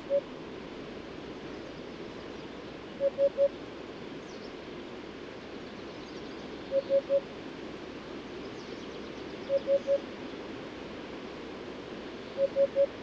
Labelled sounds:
Eurasian Hoopoe (Upupa epops)
- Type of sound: song